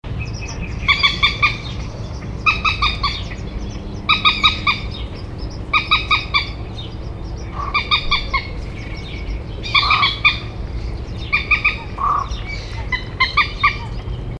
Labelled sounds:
Common Moorhen (Gallinula chloropus)
- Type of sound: alarm call
- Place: Paratico, Brescia, Lombardia, Italy
- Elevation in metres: 180
- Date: 2015-05-18 19:30